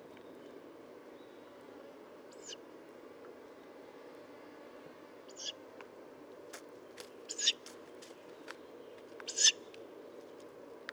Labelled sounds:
Ural Owl (Strix uralensis)